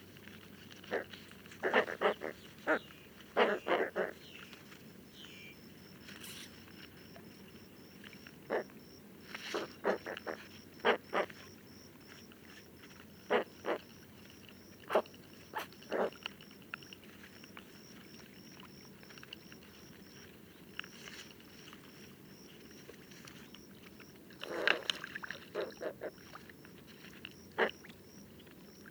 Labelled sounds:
Roseate Spoonbill (Platalea ajaja)
- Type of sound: bill snaps, call, wing noise
- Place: Biolab Road, Canaveral National Seashore, Brevard County, Florida, United States
- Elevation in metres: 0
- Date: 2014-03-31 11:58
- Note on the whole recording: 10 roosting birds present in marsh, they stick their bills up at a high angle when calling, bills snap while preening